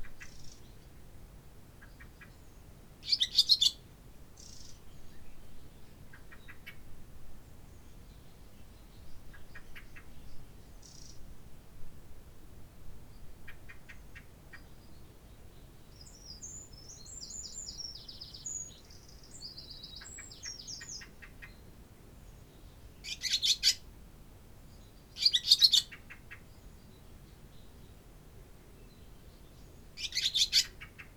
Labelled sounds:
Barn Swallow (Hirundo rustica)
- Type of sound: call